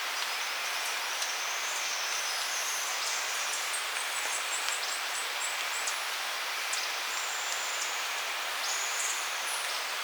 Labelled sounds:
Multicolored Tanager (Chlorochrysa nitidissima)
- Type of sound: call, song
- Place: Bremen-Quebrada Guaguas, Vereda Cruces, Filandia, Quindío, Colombia
- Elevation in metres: 1910
- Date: 2008-01-12 06:15
- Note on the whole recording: Male and female foraging in the subcanopy. ID accurancy: 100%. Habitat: Subcanopy of Low Montane humid forest. Code: OHM019B_0628 Chlorochryssa nitidissima. Equipment: Marantz PMD 222 with Sennheiser ME 66, TDK 60 SA-II